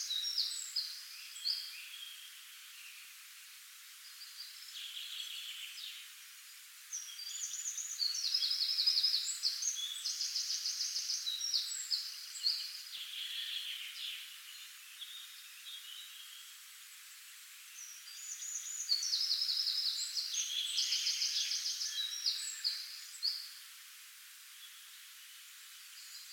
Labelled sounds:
Eurasian Wren (Troglodytes troglodytes)
- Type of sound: song